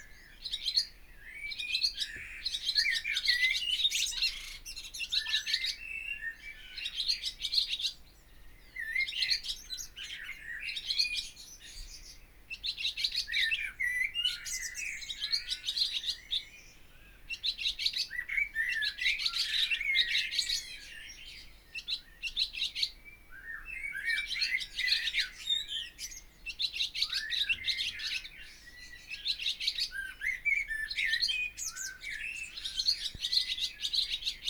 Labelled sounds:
Barn Swallow (Hirundo rustica)
- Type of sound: song